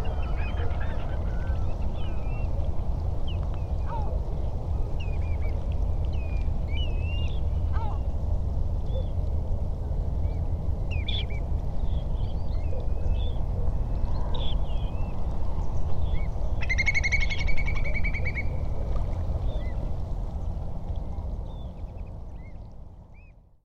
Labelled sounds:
Eurasian Whimbrel (Numenius phaeopus)
- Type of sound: flight call